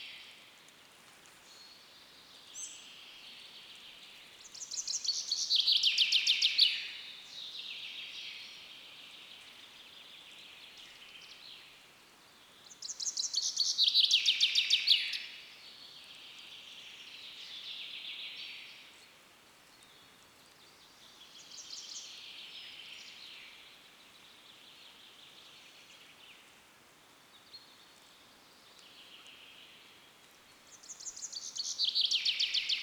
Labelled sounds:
Common Chaffinch (Fringilla coelebs)
- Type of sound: song